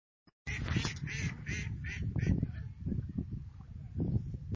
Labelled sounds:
Mallard (Anas platyrhynchos)
- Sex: female
- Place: Hannover, Niedersachsen, Germany
- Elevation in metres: 50
- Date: 2018-10-07 16:00
- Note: Female seen into a lake near to riparian vegetation. Recording distance was 10 meters